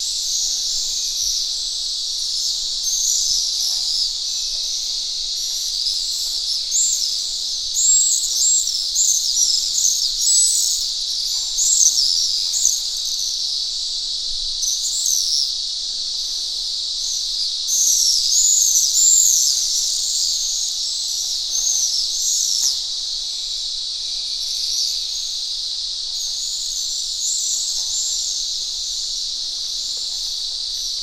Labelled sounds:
Malagasy Black Swift (Apus balstoni)
- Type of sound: flight call
- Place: Antanatsimanaja, Antsiranana Rural, Antsiranana Province, Madagascar
- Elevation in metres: 120
- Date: 2020-12-10 08:45